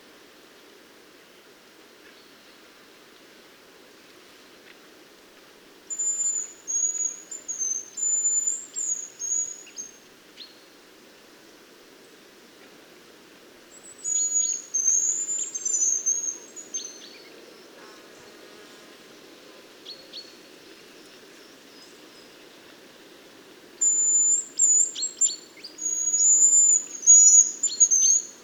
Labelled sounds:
Hazel Grouse (Tetrastes bonasia)